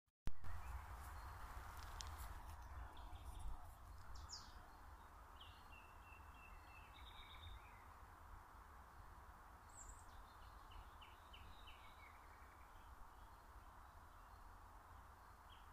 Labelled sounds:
Marsh Tit (Poecile palustris)
- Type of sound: call
- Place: Kupina, Općina Oprisavci, Brodsko-posavska županija, Croatia
- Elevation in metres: 90
- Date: 2019-03-31 10:00
- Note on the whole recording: Tit call, is it marsh tit, blue tit or great tit? Starts after one minute. Ignore nightingale in the background